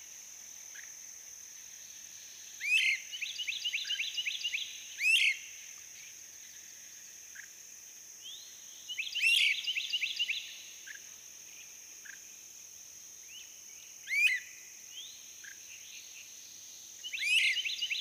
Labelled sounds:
Great Crested Flycatcher (Myiarchus crinitus)
- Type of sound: dawn song